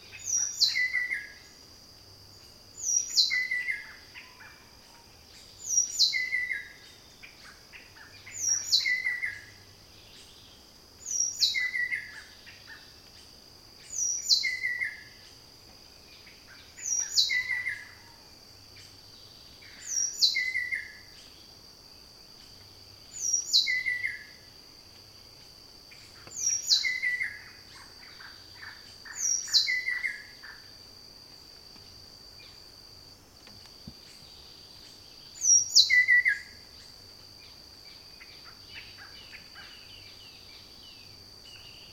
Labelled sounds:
White-breasted Wood Wren (Henicorhina leucosticta)
- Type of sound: song